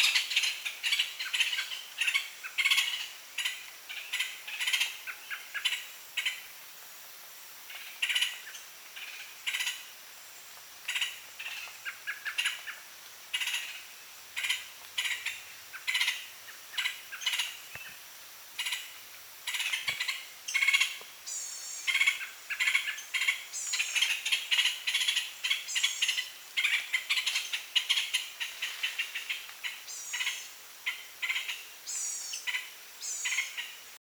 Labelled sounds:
Red-headed Woodpecker (Melanerpes erythrocephalus)